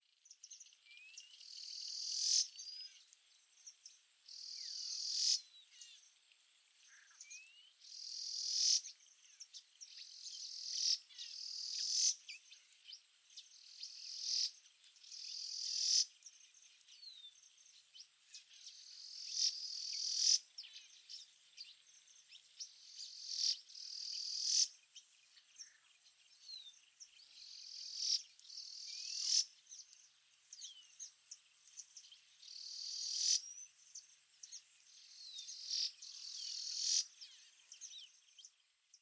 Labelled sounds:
Winding Cisticola (Cisticola marginatus)
- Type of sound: song
- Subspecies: amphilectus
- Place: Plaine du Sô, Abomey-Calavi, Benin
- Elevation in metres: 0
- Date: 2015-10-31 10:15